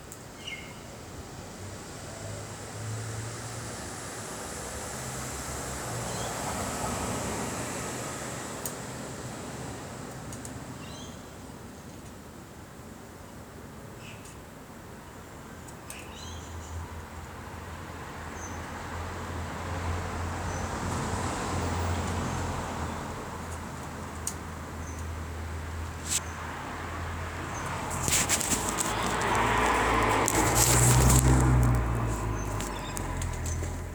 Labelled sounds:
Common Myna (Acridotheres tristis)
- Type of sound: song